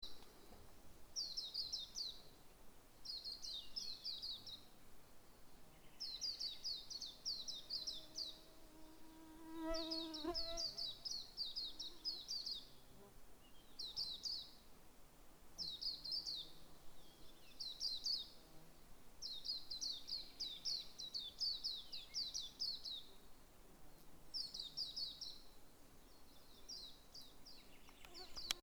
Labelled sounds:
Chestnut-flanked White-eye (Zosterops erythropleurus)
- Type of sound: song
- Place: Urin River, Arkhara River, Amurskaya oblast', Russian Federation
- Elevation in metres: 140
- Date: 2017-06-16 09:30
- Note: The singing bird was at the tree top for more then 4 min of active singing